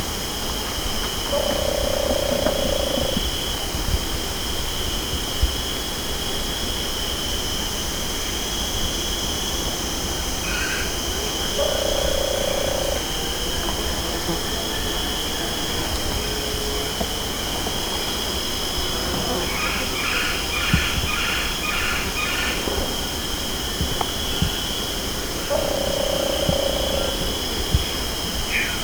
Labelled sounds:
Versicolored Barbet (Eubucco versicolor)
- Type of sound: song
- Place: Plataforma, San Martin, Peru
- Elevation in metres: 1600
- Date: 2022-11-09 07:00